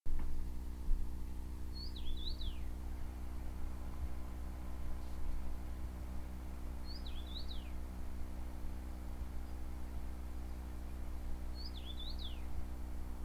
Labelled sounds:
Common Rosefinch (Carpodacus erythrinus)
- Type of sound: song
- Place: Portland Bill Bird Observatory, Dorset, England, United Kingdom
- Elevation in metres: 20
- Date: 2021-06-13 09:00